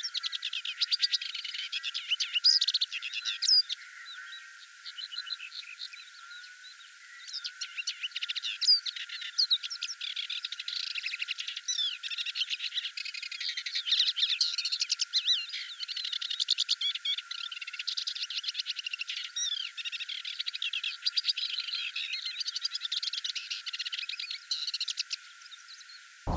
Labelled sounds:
Sykes's Warbler (Iduna rama)